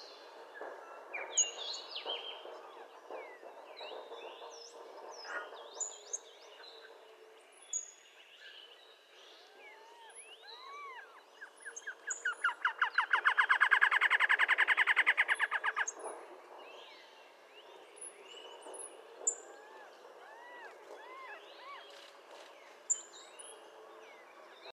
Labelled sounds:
Pacific-slope Flycatcher (Empidonax difficilis)
- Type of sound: call